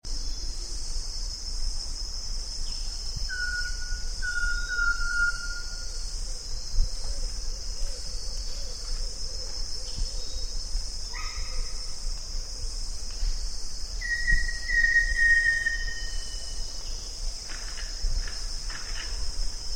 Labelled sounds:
Banded Yellow Robin (Gennaeodryas placens)
- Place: FakFak Mountains, Papua, Indonesia
- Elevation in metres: 900
- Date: 2009-06-25